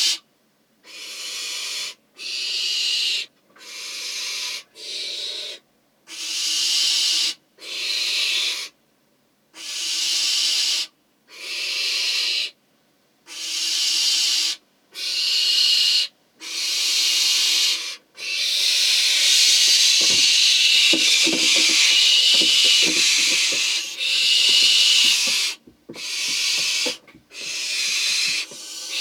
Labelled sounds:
Western Barn Owl (Tyto alba)
- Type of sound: begging call